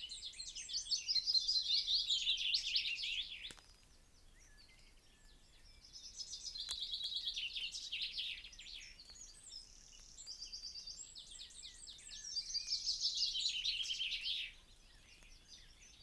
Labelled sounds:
Common Chaffinch (Fringilla coelebs)
- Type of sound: song